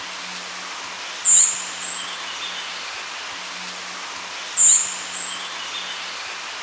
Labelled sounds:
Eyebrowed Thrush (Turdus obscurus)
- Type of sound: call
- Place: Chiang Mai, Amphoe Mueang Chiang Mai, Chang Wat Chiang Mai, Thailand
- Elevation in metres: 1100
- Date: 1986-01-22 11:10